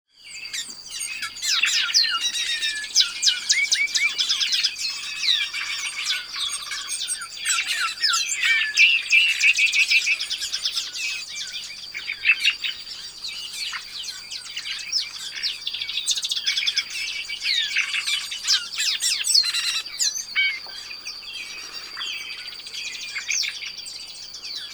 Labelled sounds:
Black-and-white Seedeater (Sporophila luctuosa)
- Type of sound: song
- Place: Wildsumaco, 5km NW Guagua Sumaco, Napo, Ecuador
- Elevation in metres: 1450
- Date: 2011-01-30 14:50